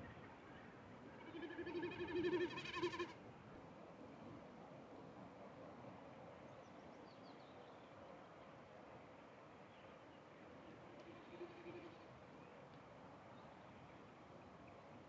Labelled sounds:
Common Snipe (Gallinago gallinago)
- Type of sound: Flight courtship